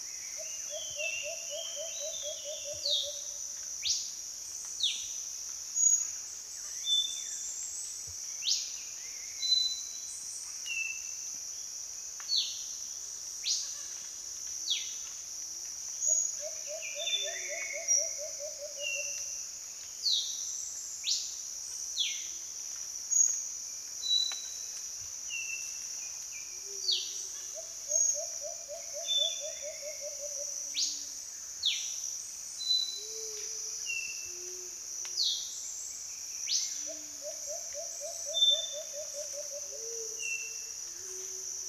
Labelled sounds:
Philippine Leaf Warbler (Phylloscopus olivaceus)
- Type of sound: song
- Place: Raja Sikatuna National Park (near Bilar), Bohol, Central Visayas, Philippines
- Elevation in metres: 400
- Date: 2023-05-05 08:00